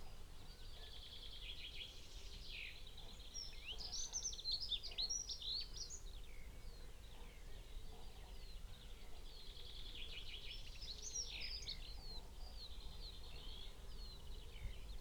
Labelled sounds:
Willow Warbler (Phylloscopus trochilus)